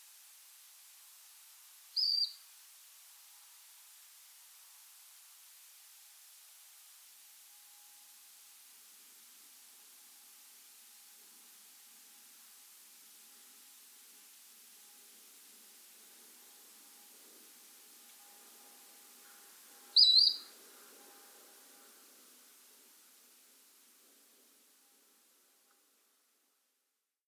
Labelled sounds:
Eurasian Coot (Fulica atra)
- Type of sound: flight call